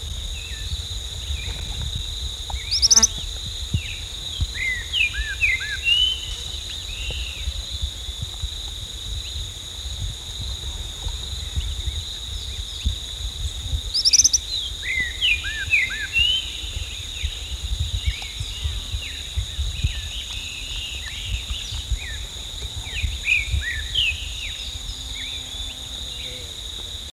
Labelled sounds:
Tropical Kingbird (Tyrannus melancholicus)
- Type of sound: call